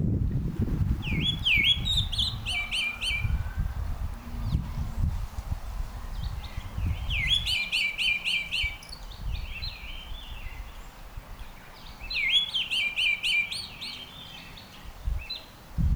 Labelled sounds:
Karoo Thrush (Turdus smithi)
- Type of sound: song